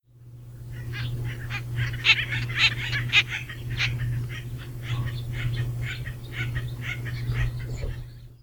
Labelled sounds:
Acorn Woodpecker (Melanerpes formicivorus)
- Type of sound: call
- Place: Templeton, San Luis Obispo, California, United States
- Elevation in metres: 260
- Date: 2007-03-18